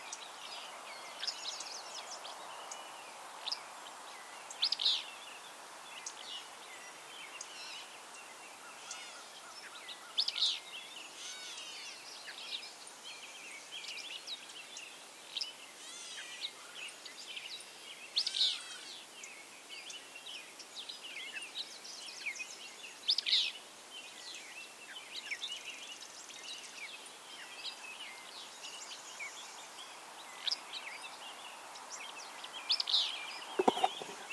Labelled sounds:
Willow Flycatcher (Empidonax traillii)
- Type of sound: call, chips
- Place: Edgmont, Delaware County, Pennsylvania, United States
- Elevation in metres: 100
- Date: 2015-06-11 08:00
- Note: Recorded from about 100' bird in open area singing from Russian Olive shrubs